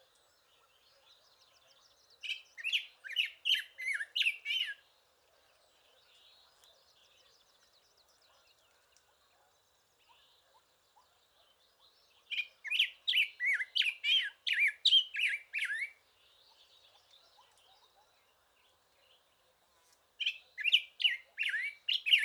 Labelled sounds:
Black-headed Grosbeak (Pheucticus melanocephalus)
- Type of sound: song